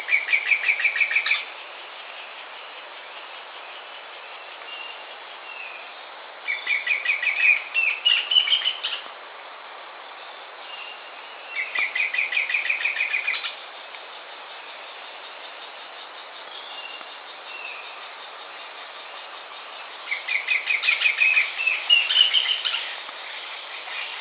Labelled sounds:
Dusky Antbird (Cercomacroides tyrannina)
- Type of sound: call, song
- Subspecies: tyrannina
- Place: Tundaloma Lodge, Esmeraldas, Ecuador
- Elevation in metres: 30
- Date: 2012-03-27 06:40
- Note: song of a pair, I can't remember, whether I had used playback before - if so, then only of their own voice